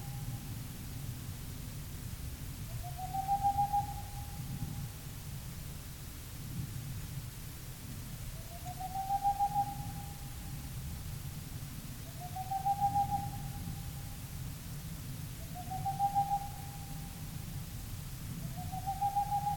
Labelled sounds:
Boreal Owl (Aegolius funereus)
- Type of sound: song